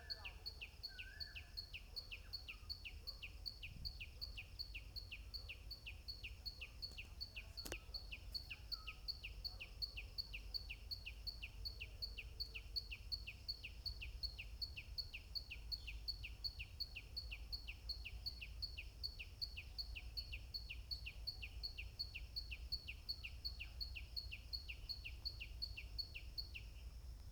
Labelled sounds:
Common Tailorbird (Orthotomus sutorius)
- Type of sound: call